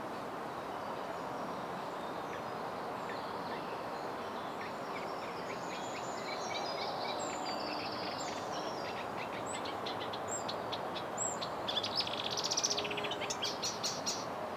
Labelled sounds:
Marsh Warbler (Acrocephalus palustris)
- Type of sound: song